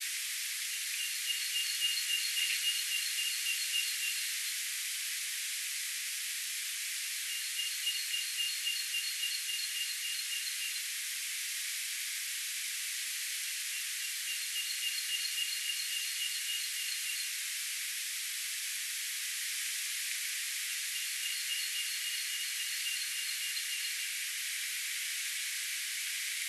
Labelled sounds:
Great Tit (Parus major)
- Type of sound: song
- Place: Siebentischwald, Augsburg, Bavarian Swabia, Bavaria, Germany
- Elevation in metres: 500
- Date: 2014-09-23 10:00